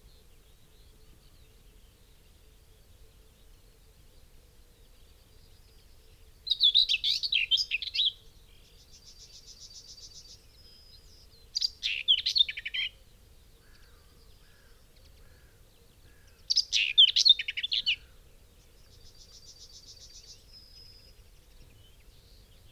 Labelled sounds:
Common Whitethroat (Curruca communis)